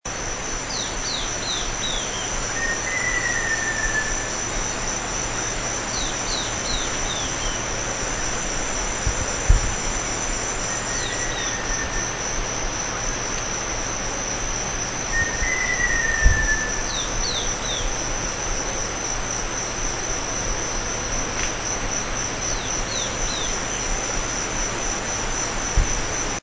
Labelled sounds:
Dusky-capped Woodcreeper (Lepidocolaptes fuscicapillus)
- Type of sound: song
- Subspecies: layardi
- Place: Belo Monte, right bank of Rio Xingu, Pará, Brazil
- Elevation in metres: 100
- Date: 2008-01-27 10:00